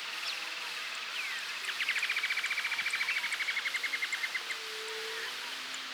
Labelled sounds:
Straight-billed Woodcreeper (Dendroplex picus)
- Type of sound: subsong
- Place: Rio Araguaia, Parque Estadual do Cantão, Pium, Tocantins, Brazil
- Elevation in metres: 160
- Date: 1999-09-20 6:51